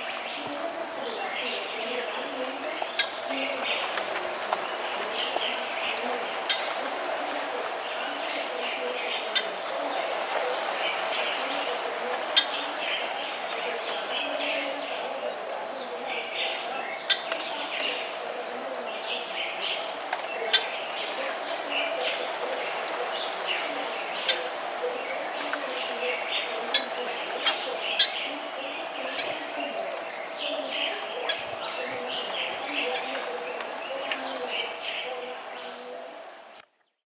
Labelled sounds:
Puerto Rican Oriole (Icterus portoricensis)
- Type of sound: call